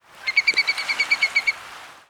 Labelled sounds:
Eurasian Whimbrel (Numenius phaeopus)
- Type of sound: flight call
- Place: Santa Maria (near Tavira), Tavira, Faro, Portugal
- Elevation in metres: 0
- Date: 2019-12-07 15:34